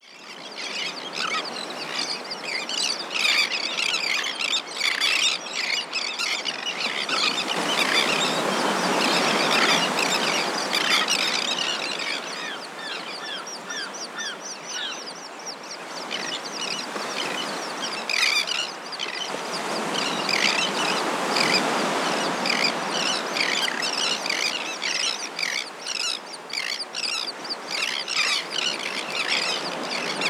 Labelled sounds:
Elegant Tern (Thalasseus elegans)
- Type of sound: call
- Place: Cayucos, San Luis Obispo County, California, United States
- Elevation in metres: 10
- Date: 2017-08-15 18:41